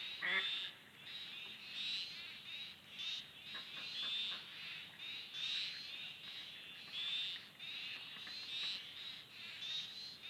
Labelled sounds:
Pacific Black Duck (Anas superciliosa)